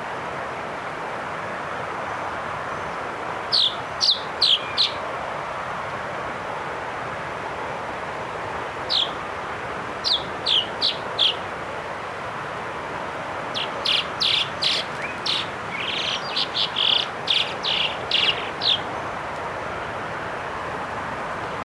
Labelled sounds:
Grey-breasted Martin (Progne chalybea)
- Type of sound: call